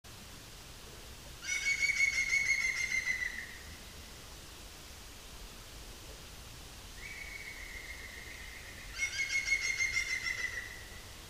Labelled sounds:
Iberian Green Woodpecker (Picus sharpei)
- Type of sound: song
- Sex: male
- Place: embalse del gergal, sevilla, andalucía, Spain
- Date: 2016-03-04
- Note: Posiblemente una pareja en comunicación o dos machos delimitando fronteras. Un individuo suena lejos y el otro más cerca. Grabado en la cola de un embalse rodeada de manchas de apretado pinar y eucalpitar sin sotobosque. Más allá hay monte mediterráneo